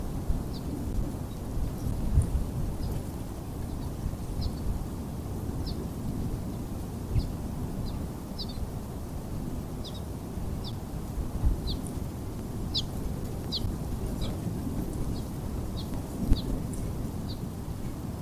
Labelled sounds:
Common Linnet (Linaria cannabina)
- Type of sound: flight call
- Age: juvenile
- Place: Estreux, Nord, Hauts-de-France, France
- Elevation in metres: 70
- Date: 2020-08-22 08:00
- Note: Cri d'un juvénile en vol, avec un adulte presque silencieux